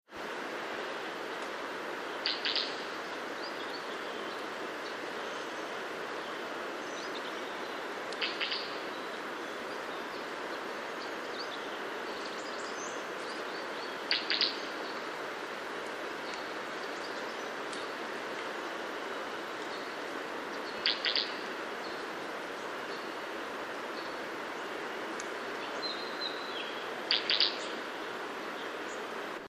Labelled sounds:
Splendid Astrapia (Astrapia splendidissima)
- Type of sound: song
- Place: Yabohema, Baliem Valley, Snow Mountains, Papua, Indonesia
- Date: 2009-07-19